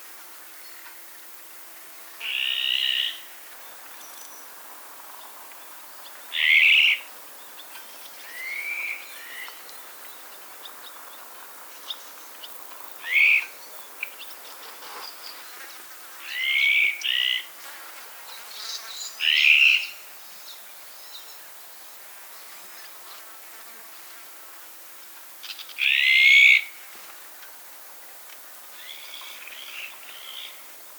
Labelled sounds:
Iberian Magpie (Cyanopica cooki)
- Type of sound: call
- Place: Aljarafe (near Aznalcázar), Sevilla, Andalucía, Spain
- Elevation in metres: 10
- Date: 2018-08-04 09:24